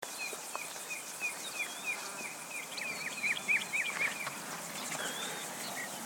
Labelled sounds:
Red-crested Korhaan (Lophotis ruficrista)
- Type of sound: song
- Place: Benfontijn Gamereserve, Lejweleputswa, Free State, South Africa
- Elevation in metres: 1200
- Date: 2013-01-31